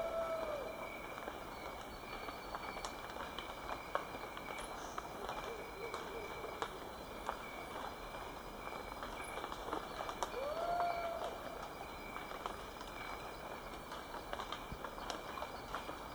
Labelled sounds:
Black-banded Owl (Strix huhula)
- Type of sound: call